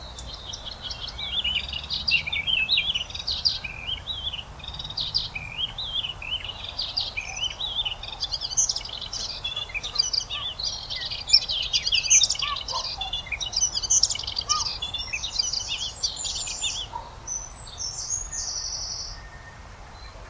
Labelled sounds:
Melodious Warbler (Hippolais polyglotta)
- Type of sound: song
- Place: Sete Fontes, São Victor (near Braga) Braga, Portugal
- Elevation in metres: 220
- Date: 2024-04-23 10:51